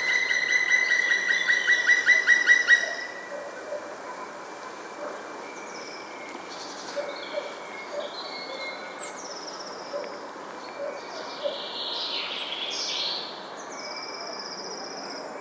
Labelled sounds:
Black Woodpecker (Dryocopus martius)
- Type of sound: Advertising-call